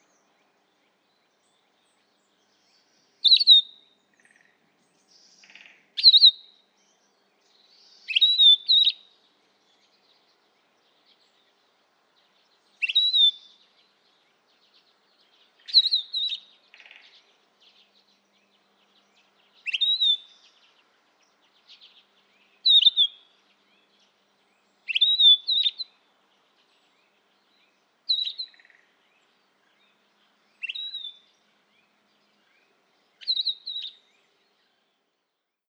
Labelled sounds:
Pine Grosbeak (Pinicola enucleator)
- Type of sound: call